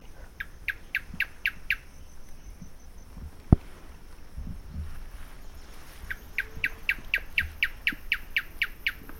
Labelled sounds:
Elegant Crescentchest (Melanopareia elegans)
- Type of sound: call
- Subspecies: elegans
- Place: Via Antigua a Linderos, Barrio Linderos. Just west of Sendero El Limo. West of Vilcabamba, Loja, Ecuador
- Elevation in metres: 1600
- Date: 2020-02-04 17:42